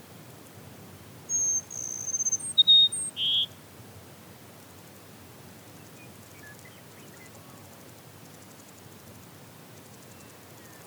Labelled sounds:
Cassin's Sparrow (Peucaea cassinii)
- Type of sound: song